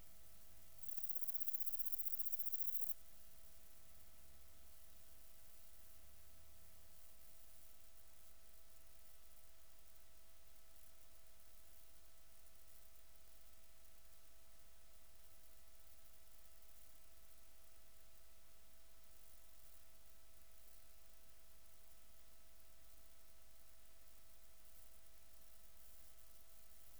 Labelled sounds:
Pyrenean Bush-cricket (Antaxius hispanicus)